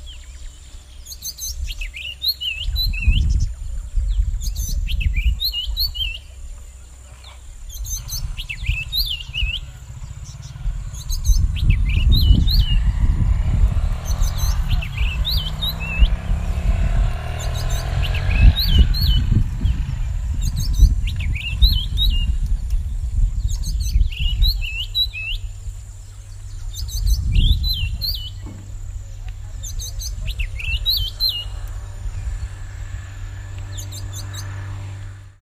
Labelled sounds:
Brown-backed Scrub Robin (Cercotrichas hartlaubi)
- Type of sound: song